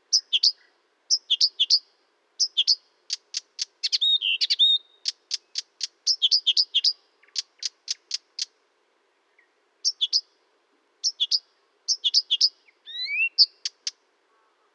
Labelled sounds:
Blyth's Reed Warbler (Acrocephalus dumetorum)
- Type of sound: song